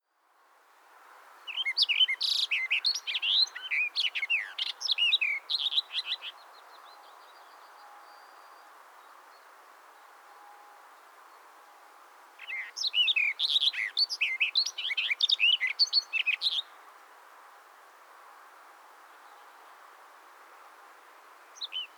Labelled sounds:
Barred Warbler (Curruca nisoria)
- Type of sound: song
- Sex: male
- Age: adult
- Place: Tychy Wygorzele Rymarska I (near Tychy), Tychy, śląskie, Poland
- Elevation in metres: 240
- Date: 2020-05-16 11:32
- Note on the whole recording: The same bird as XC558921. A wet meadow with bushes near the forest, high pass filter 1500 Hz 6 dB, ZOOM H1n